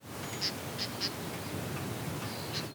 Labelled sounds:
Western Black-eared Wheatear (Oenanthe hispanica)
- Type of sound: alarm call, call
- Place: Tanoeiro, Castro Marim, Faro, Portugal
- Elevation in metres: 80
- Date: 2020-06-02 16:48